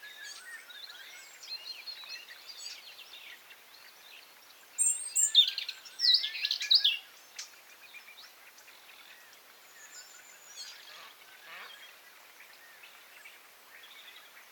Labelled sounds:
European Robin (Erithacus rubecula)